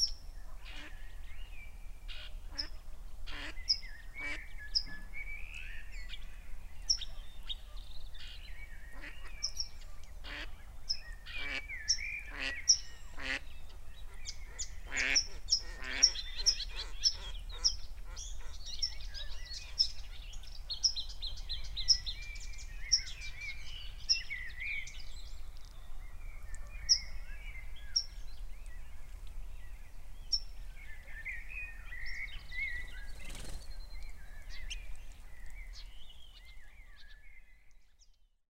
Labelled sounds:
Meadow Pipit (Anthus pratensis)
- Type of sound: alarm call